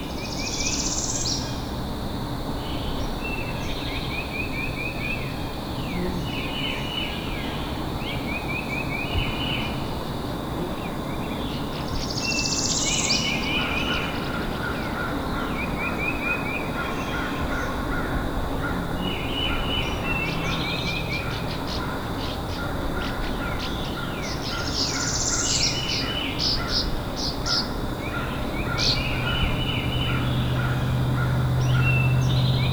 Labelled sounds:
Northern Parula (Setophaga americana)
- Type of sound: song